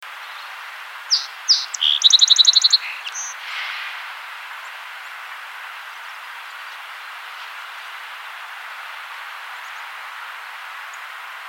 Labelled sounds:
Song Sparrow (Melospiza melodia)
- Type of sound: song
- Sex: male
- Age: adult
- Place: Willamette Bluff, North Portland, Multnomah County, Oregon, United States
- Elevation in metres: 50
- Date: 2020-01-30 10:33